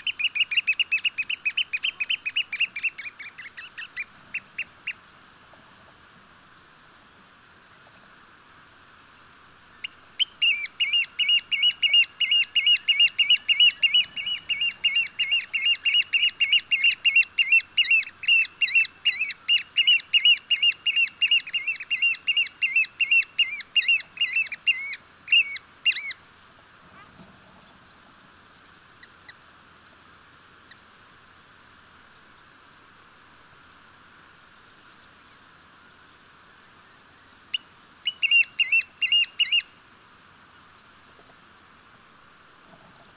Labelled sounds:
Eurasian Oystercatcher (Haematopus ostralegus)
- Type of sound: flight call